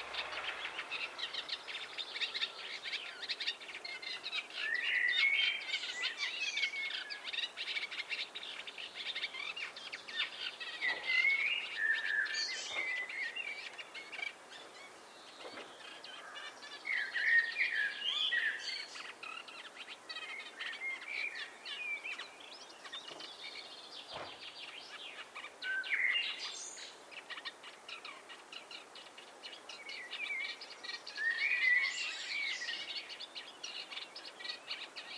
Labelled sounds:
Eurasian Reed Warbler (Acrocephalus scirpaceus)
- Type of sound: song